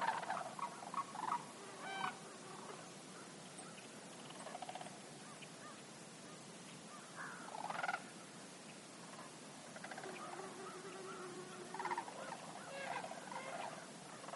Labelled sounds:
Sandhill Crane (Antigone canadensis)
- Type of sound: call